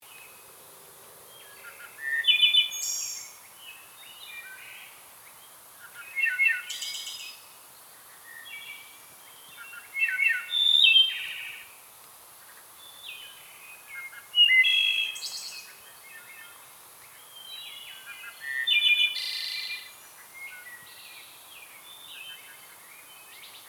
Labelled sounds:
Wood Thrush (Hylocichla mustelina)
- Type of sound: dawn song, song
- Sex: male
- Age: adult
- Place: Stephens State Forest - Middle Area Campground, Lucas County, Iowa, United States
- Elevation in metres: 320
- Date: 2023-07-15 05:00